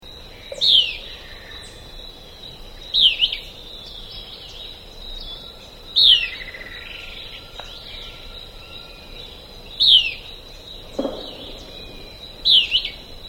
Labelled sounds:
Euler's Flycatcher (Lathrotriccus euleri)
- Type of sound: song
- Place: Serranía Pilón, Pilón Lajas Biosphere Reserve, Beni, Bolivia
- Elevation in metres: 350
- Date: 1997-04-11 7:19
- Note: At 790 m